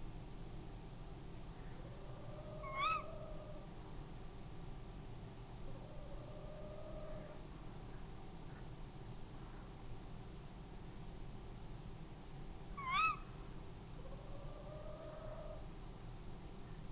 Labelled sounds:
Tawny Owl (Strix aluco)